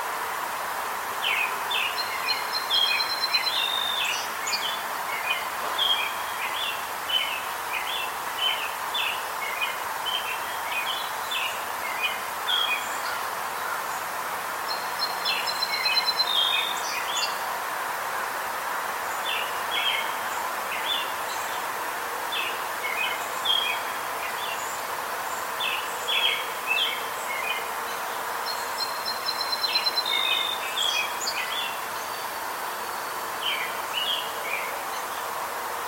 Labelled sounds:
Song Sparrow (Melospiza melodia)
- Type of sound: song